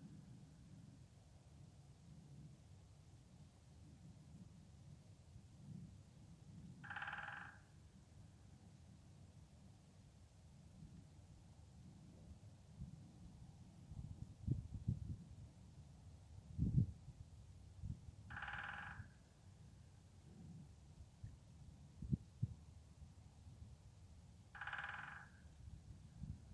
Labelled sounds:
Great Spotted Woodpecker (Dendrocopos major)
- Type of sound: drumming